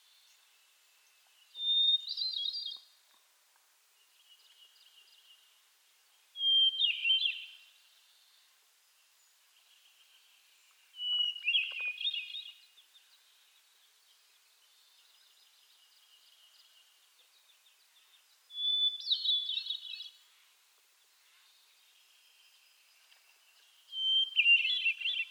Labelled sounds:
Hermit Thrush (Catharus guttatus)
- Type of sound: song